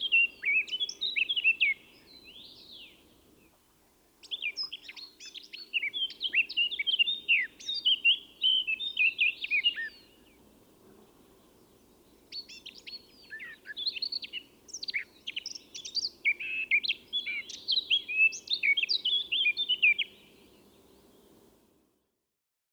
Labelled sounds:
Eurasian Blackcap (Sylvia atricapilla)
- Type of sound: song